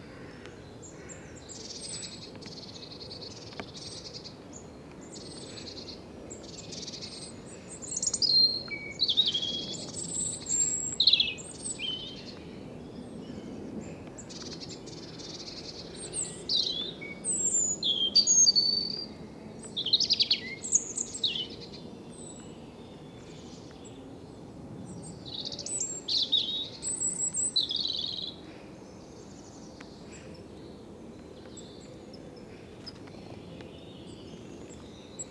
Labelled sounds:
European Robin (Erithacus rubecula)
- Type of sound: song